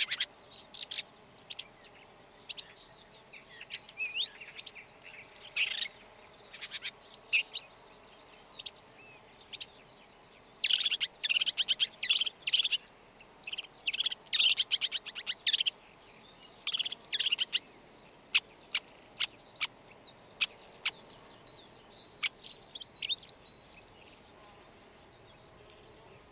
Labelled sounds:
Red-backed Shrike (Lanius collurio)